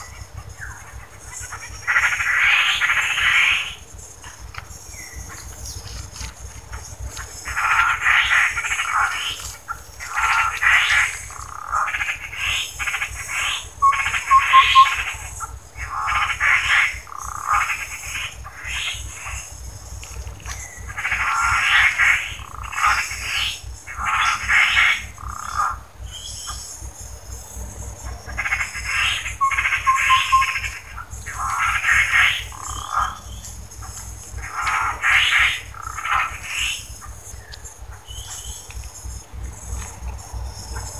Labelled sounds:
Fluffy-backed Tit-Babbler (Macronus ptilosus)
- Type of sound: call, song
- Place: Endau, Mersing, Johor, Malaysia
- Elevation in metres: 30
- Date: 2018-08-19 08:33